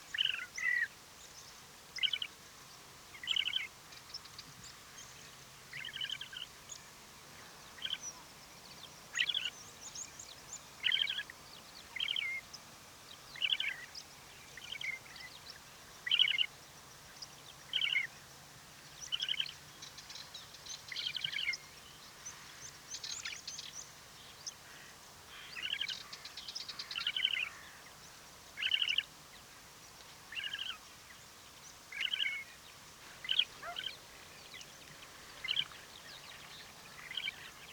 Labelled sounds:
Iberian Grey Shrike (Lanius meridionalis)
- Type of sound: song
- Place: Arrondissement d'Arles (near Saint-Martin-de-Crau), Bouches-du-Rhone, Provence-Alpes-Côte d'Azur, France
- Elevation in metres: 20
- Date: 2022-11-13 09:00